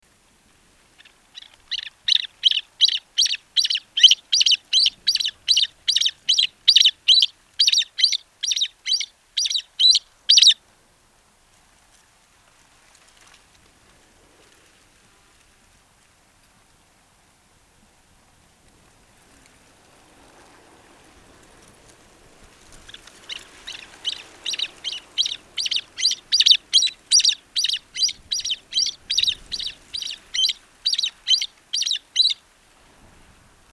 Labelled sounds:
Moorland Francolin (Scleroptila psilolaema)
- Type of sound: song
- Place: Sanetti Plateau, Ethiopia
- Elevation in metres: 4000
- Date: 2015-01-02 14:50
- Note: song, possibly from the same bird as in XC210007, given from a bird on the ground in very short but dense scrub at the edge of the plateau